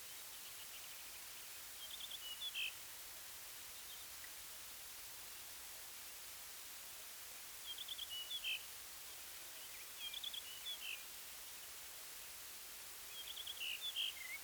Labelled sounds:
Common Rock Thrush (Monticola saxatilis)
- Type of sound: song